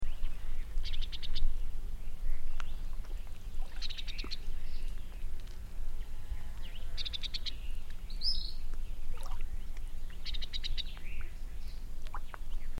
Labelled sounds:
Antillean Nighthawk (Chordeiles gundlachii)
- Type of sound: song
- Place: Andros, Bahamas
- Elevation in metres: 0
- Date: 2010-04-30